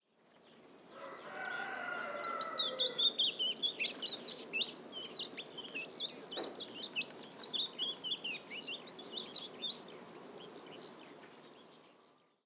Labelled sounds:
Willow Warbler (Phylloscopus trochilus)
- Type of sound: subsong
- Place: Gmina Narewka (near Siemianówka), Powiat hajnowski, Podlaskie, Poland
- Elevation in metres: 150
- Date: 2021-07-20 06:32